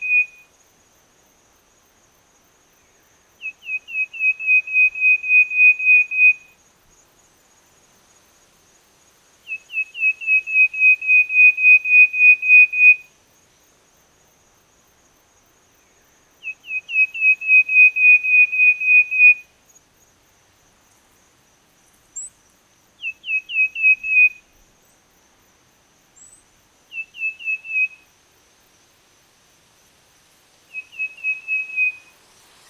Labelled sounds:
Spotted Quail-thrush (Cinclosoma punctatum)